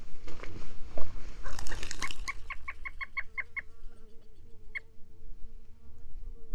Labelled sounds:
Pallas's Sandgrouse (Syrrhaptes paradoxus)
- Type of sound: flight call
- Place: Saixan-Ovoo, Dundgovi, Mongolia
- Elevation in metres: 1300
- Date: 2023-05-25 16:04